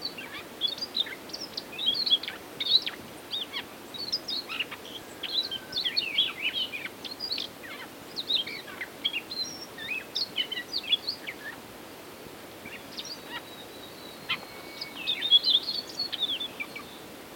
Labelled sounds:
Siberian Rubythroat (Calliope calliope)
- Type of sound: subsong